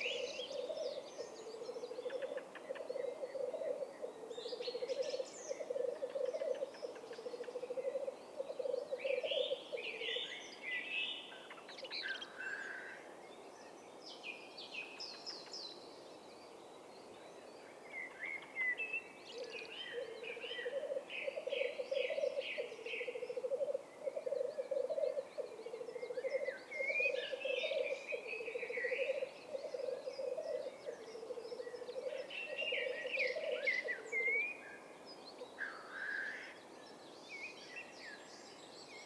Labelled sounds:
Black Grouse (Lyrurus tetrix)
- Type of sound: song